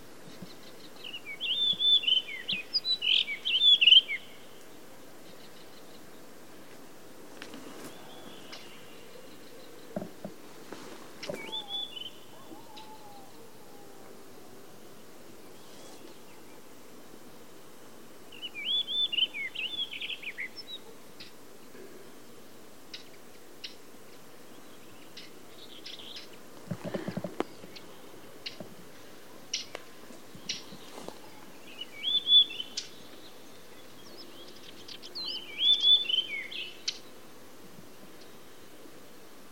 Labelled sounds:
Blue Rock Thrush (Monticola solitarius)
- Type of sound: song
- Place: San Giovanni Rotondo, Foggia, Puglia, Italy
- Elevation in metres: 320
- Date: 2013-04-26 06:00